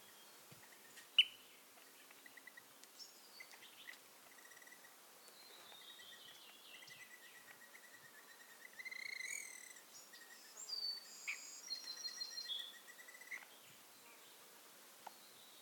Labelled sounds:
Ash-throated Flycatcher (Myiarchus cinerascens)
- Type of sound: call